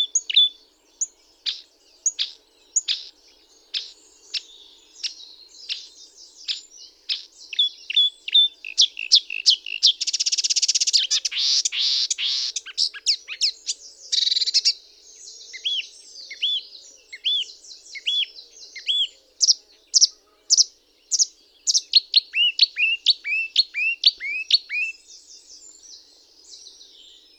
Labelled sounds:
Marsh Warbler (Acrocephalus palustris)
- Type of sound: song